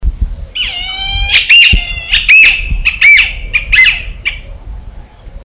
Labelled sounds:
Moustached Woodcreeper (Xiphocolaptes falcirostris)
- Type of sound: song
- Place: road to Lagoa dos Patos, Maranhao, Brazil
- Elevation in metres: 289
- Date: 2005-03-04 09:00
- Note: recorded in deciduous forest near the left bank of Boa Esperança rservoir, Parnaiba river